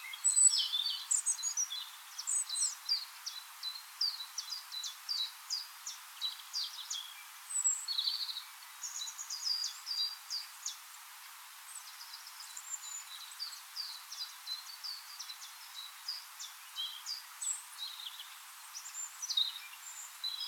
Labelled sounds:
European Robin (Erithacus rubecula)
- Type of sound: song